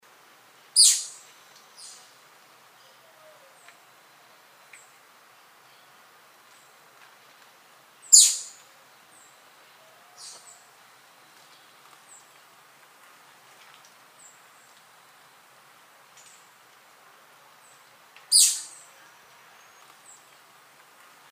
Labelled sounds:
Ceara Gnateater (Conopophaga cearae)
- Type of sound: call
- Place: Serra de Baturite, Ceará, Brazil
- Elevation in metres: 800
- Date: 2011-07-19